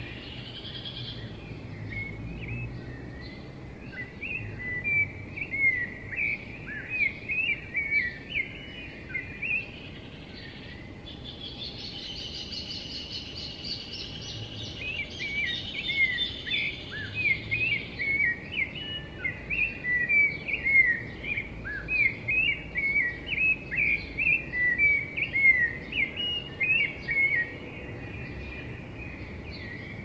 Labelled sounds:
Rufous-bellied Thrush (Turdus rufiventris)
- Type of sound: song